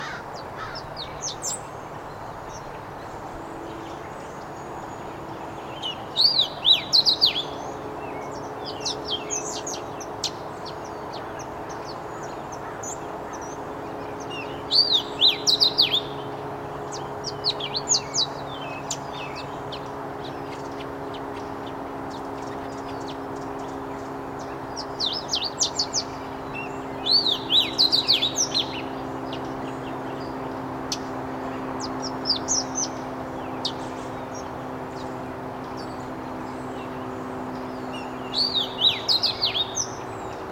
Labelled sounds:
Red Fox Sparrow (Passerella iliaca)
- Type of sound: call, song
- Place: Reichmuth Park, Sacramento, Sacramento County, California, United States
- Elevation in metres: 0
- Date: 2016-12-19 09:30